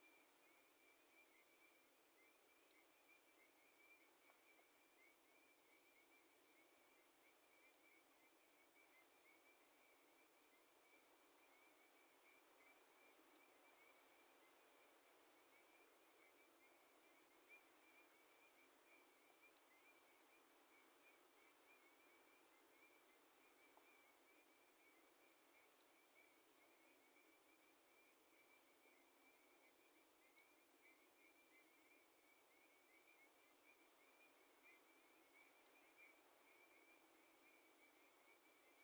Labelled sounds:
Sickle-winged Nightjar (Eleothreptus anomalus)
- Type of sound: song